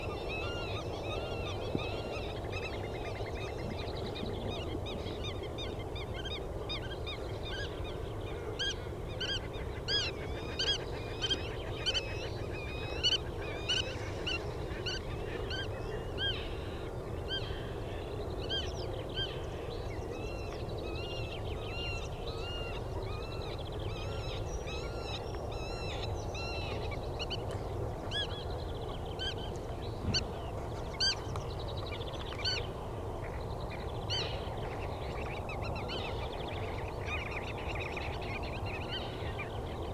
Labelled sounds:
Black-tailed Godwit (Limosa limosa)
- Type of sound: call
- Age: adult
- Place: De Blankaart, Diksmuide, West-Vlaanderen, Belgium
- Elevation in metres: 0
- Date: 2022-06-02